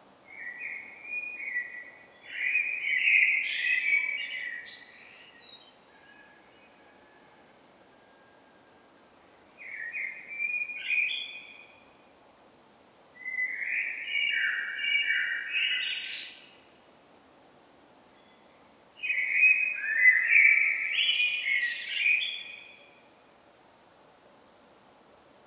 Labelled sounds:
Common Blackbird (Turdus merula)